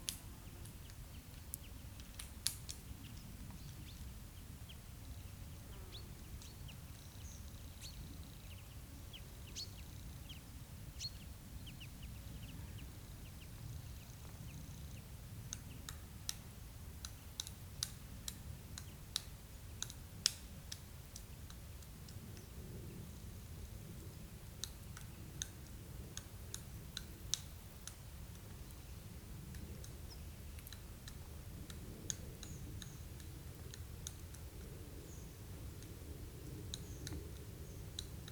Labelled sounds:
Black Woodpecker (Dryocopus martius)